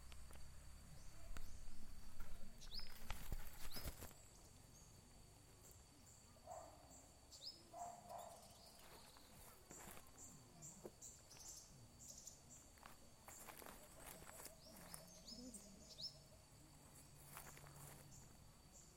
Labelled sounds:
Purple-throated Sunbird (Leptocoma sperata)
- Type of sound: call
- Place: Dubduban San agustin tablas, Philippines
- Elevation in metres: 50
- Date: 2018-04-13 10:30